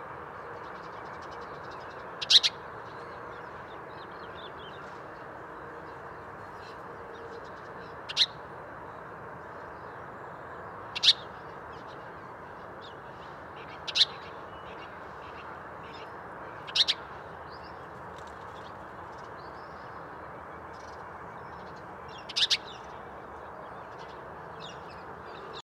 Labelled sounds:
House Sparrow (Passer domesticus)
- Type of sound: call